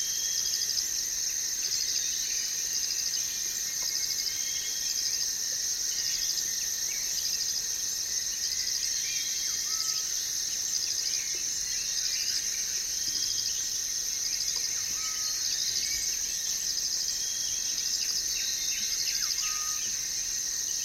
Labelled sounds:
Dark-throated Oriole (Oriolus xanthonotus)
- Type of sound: song